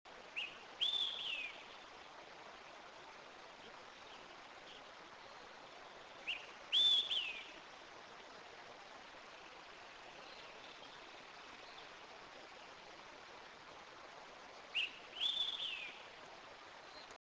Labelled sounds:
Olive-sided Flycatcher (Contopus cooperi)
- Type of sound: song
- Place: United States south of Echo Lake, Plumas Co., CA, United States
- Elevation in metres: 1990
- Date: 2011-07-03 08:30